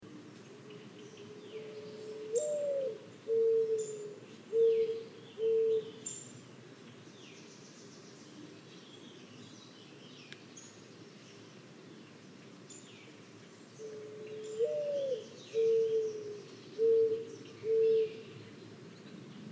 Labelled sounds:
Mourning Dove (Zenaida macroura)
- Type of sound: song
- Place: Beaver Brook Great Meadow, Hollis, Hillsborough County, New Hampshire, United States
- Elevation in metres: 60
- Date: 2019-07-20 14:30